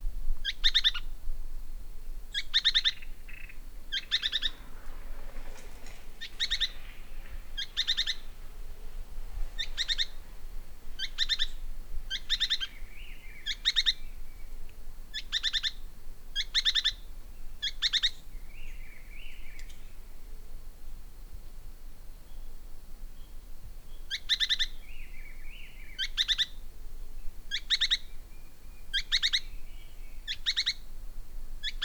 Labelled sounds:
Spix's Spinetail (Synallaxis spixi)
- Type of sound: song
- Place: Ouro Preto, State of Minas Gerais, Brazil
- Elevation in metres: 1100
- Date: 2019-06-20 09:27